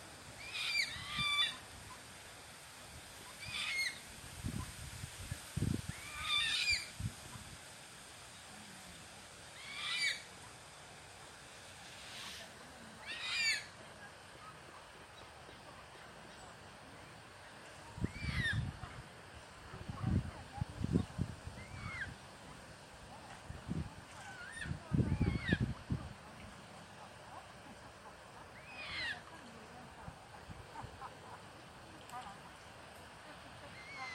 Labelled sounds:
Eurasian Coot (Fulica atra)
- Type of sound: begging call